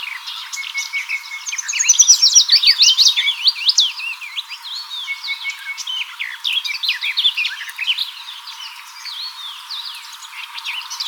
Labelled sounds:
Barred Warbler (Curruca nisoria)
- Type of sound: song